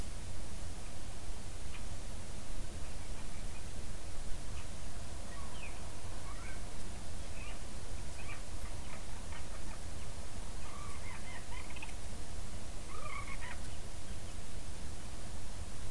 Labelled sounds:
Western Bowerbird (Chlamydera guttata)
- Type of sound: mimicry/imitation, song
- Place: Native Gap Conservation Reserve (near Anmatjere), Central Desert Shire, Northern Territory, Australia
- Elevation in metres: 650
- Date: 2017-05-13 07:11
- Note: From an ARU recording; this bowerbird is mimicking the cackle calls of a Brown Falcon (Falco berigora)